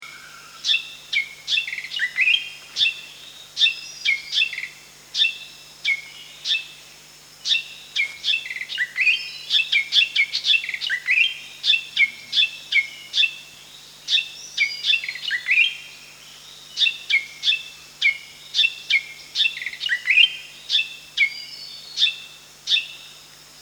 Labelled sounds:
Spotted Fantail (Rhipidura perlata)
- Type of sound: call, song
- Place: Borneo Rainforest Lodge, Danum Valley, Sabah, Borneo, Malaysia
- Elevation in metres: 240